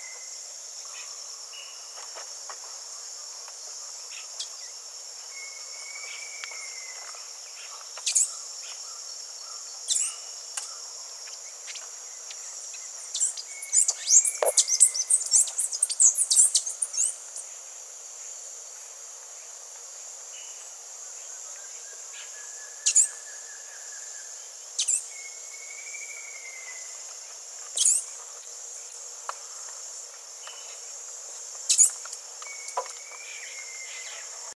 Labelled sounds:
Swallow Tanager (Tersina viridis)